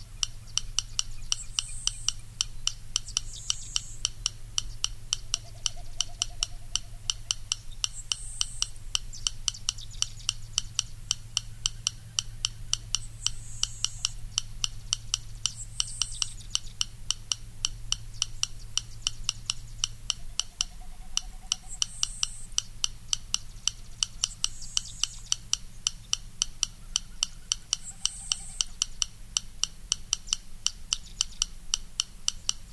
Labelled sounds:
Yellow Rail (Coturnicops noveboracensis)
- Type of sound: song